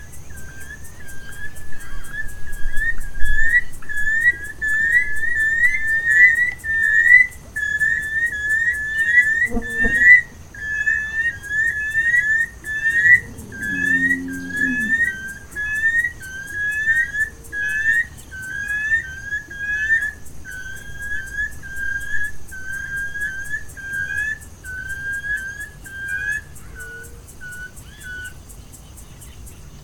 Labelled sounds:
Uniform Crake (Amaurolimnas concolor)
- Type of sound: duet, song
- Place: Pisicultura - Goiânia, Goiânia, Goiás, Brazil
- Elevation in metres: 700
- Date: 2022-01-11 08:00